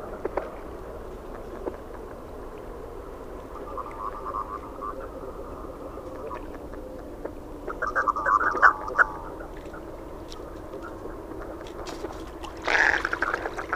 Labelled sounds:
Common Merganser (Mergus merganser)